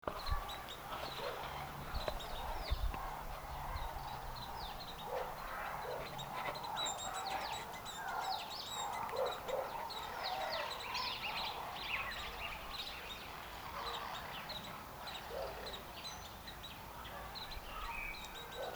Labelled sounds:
Orange River White-eye (Zosterops pallidus)
- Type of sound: begging call, call
- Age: nestling
- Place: Fleurdal, Bloemfontein, Free State, South Africa
- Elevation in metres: 1400
- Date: 2020-04-07 18:00
- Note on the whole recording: juvenile begging calls